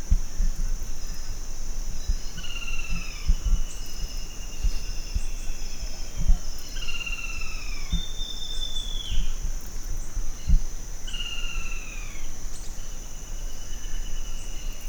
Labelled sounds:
Chestnut-crowned Foliage-gleaner (Automolus rufipileatus)
- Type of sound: song